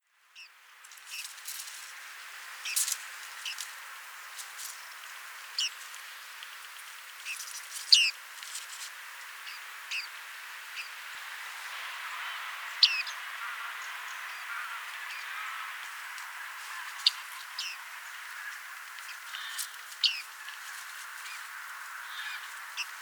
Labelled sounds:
Bearded Reedling (Panurus biarmicus)
- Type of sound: call
- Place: Campotto, Ferrara, Emilia-Romagna, Italy
- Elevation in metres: 10
- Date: 2016-12-31 11:30